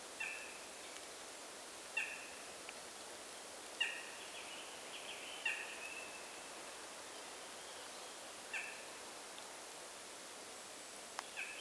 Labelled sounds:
Northern Goshawk (Accipiter gentilis)
- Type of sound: song